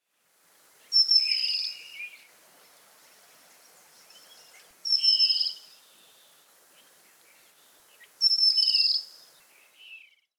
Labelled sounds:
White-browed Fulvetta (Fulvetta vinipectus)
- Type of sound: song
- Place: near Ghopte, Bagmati, Central Region, Nepal
- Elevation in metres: 3400
- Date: 2015-03-15 08:30